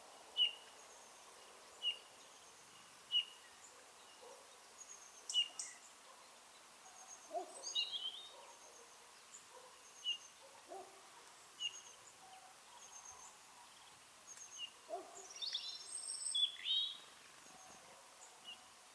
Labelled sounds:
Eurasian Bullfinch (Pyrrhula pyrrhula)
- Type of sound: call
- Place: Córdoba, Córdoba, Andalusia, Spain
- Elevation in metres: 500
- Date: 2022-12-20